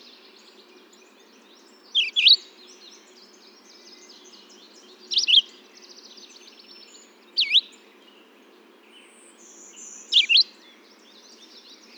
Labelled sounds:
Philadelphia Vireo (Vireo philadelphicus)